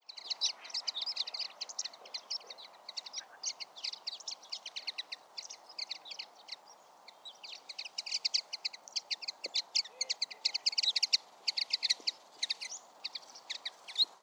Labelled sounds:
Common Linnet (Linaria cannabina)
- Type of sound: flight call
- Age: juvenile
- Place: Ekmans, Umeå, Västerbottens län, Sweden
- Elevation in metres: 10
- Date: 2019-09-08 10:00